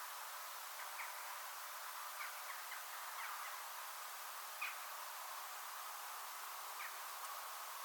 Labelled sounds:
Western Jackdaw (Coloeus monedula)
- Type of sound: nocturnal flight call
- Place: Bremerhaven, Bremen, Germany
- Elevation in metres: 10
- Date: 2020-04-10 01:30